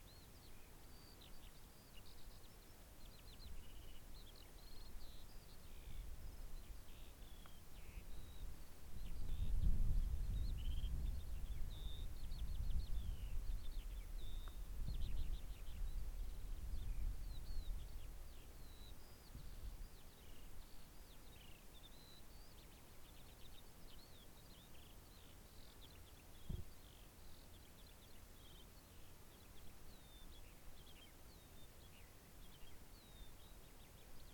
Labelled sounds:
Eurasian Skylark (Alauda arvensis)
- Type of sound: song